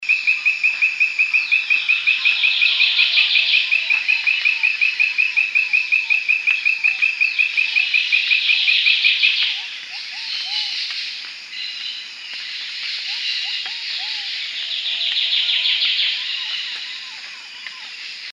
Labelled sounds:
Buff-rumped Warbler (Myiothlypis fulvicauda)
- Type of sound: song
- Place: Rio Chandless, Parque Estadual Chandless, Manoel Urbano, Acre, Brazil
- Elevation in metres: 180
- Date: 2008-02-25 7:45
- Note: DCB 611-21